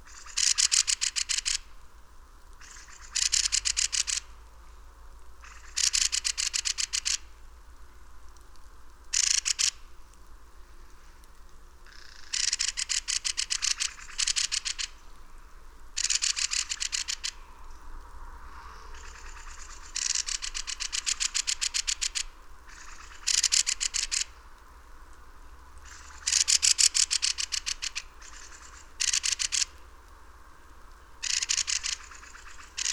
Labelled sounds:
Mistle Thrush (Turdus viscivorus)
- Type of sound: alarm call